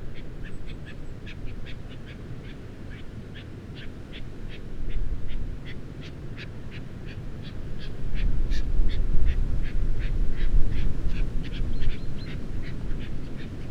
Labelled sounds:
Red-legged Partridge (Alectoris rufa)
- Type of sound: call